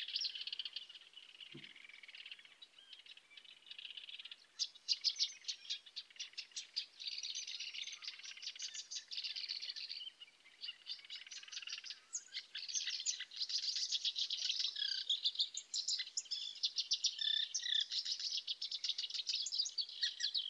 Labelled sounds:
Black-browed Reed Warbler (Acrocephalus bistrigiceps)
- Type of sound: song